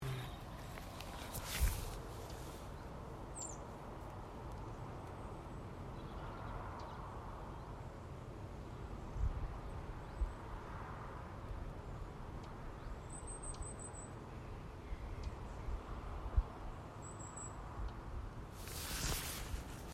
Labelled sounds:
Dusky Warbler (Phylloscopus fuscatus)
- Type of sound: call
- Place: North Norfolk District (near Trimingham), Norfolk, England, United Kingdom
- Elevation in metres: 30
- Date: 2018-10-16 08:00